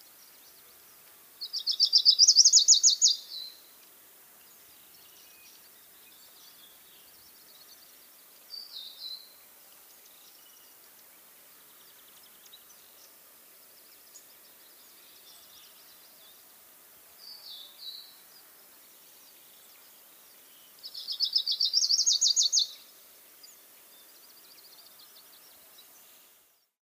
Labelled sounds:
Lucy's Warbler (Leiothlypis luciae)